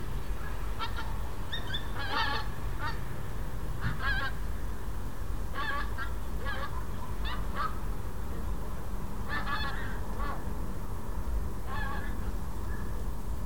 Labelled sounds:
Pink-footed Goose (Anser brachyrhynchus)
- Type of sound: flight call, nocturnal flight call
- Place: Great Britain (near Hunmanby), North Yorkshire, England, United Kingdom
- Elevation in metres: 60
- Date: 2020-11-25 20:54